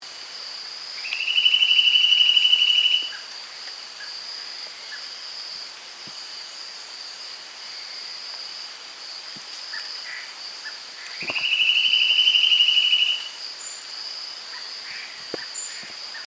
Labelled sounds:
Trilling Gnatwren (Ramphocaenus melanurus)
- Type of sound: song
- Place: Cristalino Lodge-Serra Viewpoint, Alta Floresta, Mato Grosso, Brazil
- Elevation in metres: 320
- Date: 2018-10-07 10:00
- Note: About 30ft away in bamboo area of terra firme forest